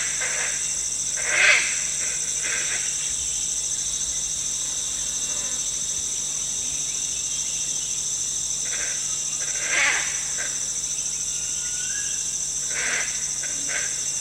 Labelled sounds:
Black Hornbill (Anthracoceros malayanus)
- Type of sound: call